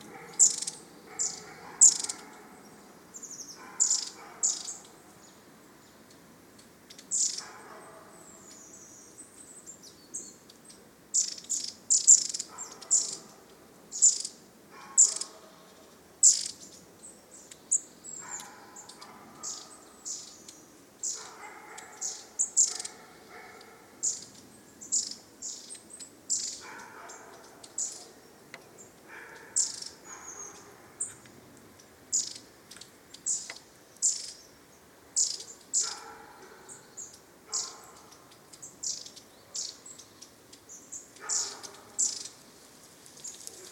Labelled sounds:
Long-tailed Tit (Aegithalos caudatus)
- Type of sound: call